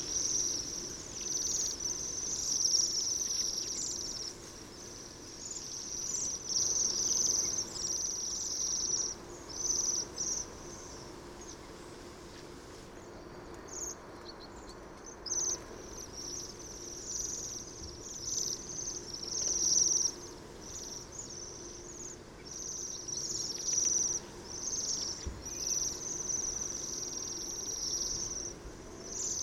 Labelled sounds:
Bohemian Waxwing (Bombycilla garrulus)
- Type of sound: song